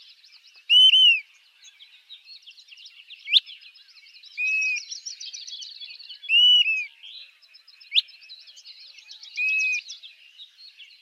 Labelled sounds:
Dusky-capped Flycatcher (Myiarchus tuberculifer)
- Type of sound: dawn song